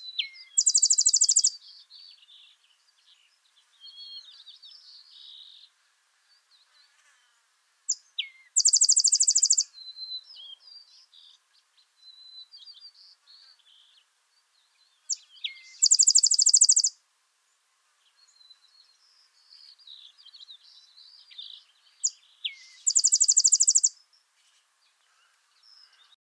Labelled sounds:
Rufous-winged Sparrow (Peucaea carpalis)
- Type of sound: song